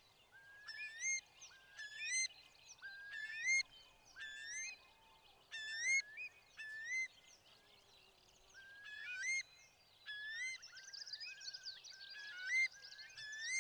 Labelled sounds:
Eurasian Curlew (Numenius arquata)